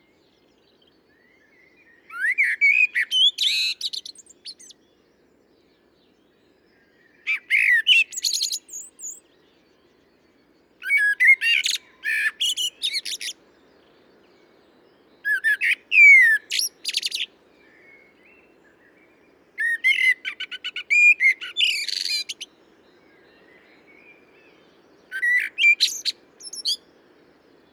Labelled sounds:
Common Blackbird (Turdus merula)
- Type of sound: song